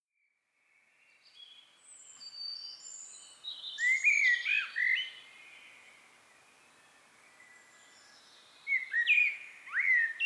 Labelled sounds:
Common Blackbird (Turdus merula)
- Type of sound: song
- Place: Essen-Werden, Ruhrgebiet, Nordrhein-Westfalen, Germany
- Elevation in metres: 80
- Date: 2018-03-11 05:15